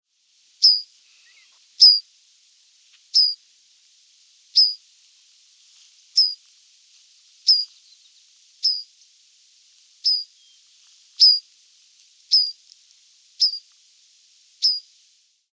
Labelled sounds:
White-browed Blackbird (Leistes superciliaris)
- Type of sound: de Mayo, Buenos Aires ? song
- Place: Arroyo Saladillo, Argentina
- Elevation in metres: 25
- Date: 2006-02-15